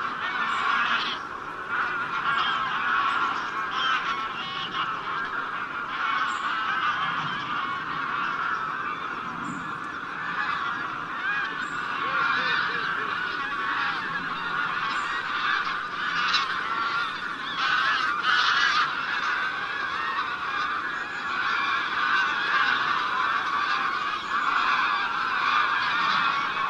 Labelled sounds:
Greylag Goose (Anser anser)
- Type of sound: call